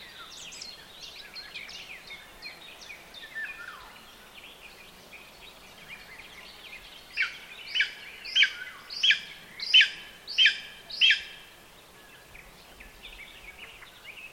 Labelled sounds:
Lesser Spotted Eagle (Clanga pomarina)
- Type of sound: call